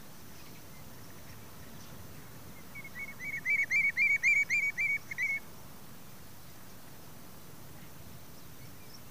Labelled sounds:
Common Redshank (Tringa totanus)
- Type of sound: song
- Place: Coddstown, Wexford, County Wexford, Ireland
- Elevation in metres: 0
- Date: 2022-04-16 03:00